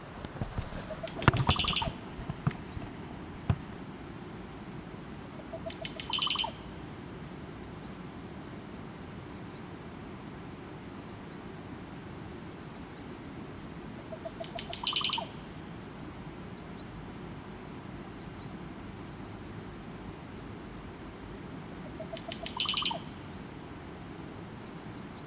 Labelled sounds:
Dusky-green Oropendola (Psarocolius atrovirens)
- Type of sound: song
- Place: Urubamba, Qosqo, Peru
- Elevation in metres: 2100
- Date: 2018-06-26 07:00
- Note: first singing bird alone ("falling forward" with each strophe) then another bird of same species arrives, seemingly attracted by the singing bird